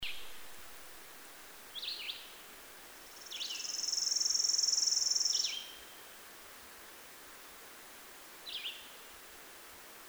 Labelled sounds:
Worm-eating Warbler (Helmitheros vermivorum)
- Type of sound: song
- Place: pull-off along Cherohala Skyway, Cherokee National Forest, Tennessee, United States
- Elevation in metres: 488
- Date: 2011-04-17 8:45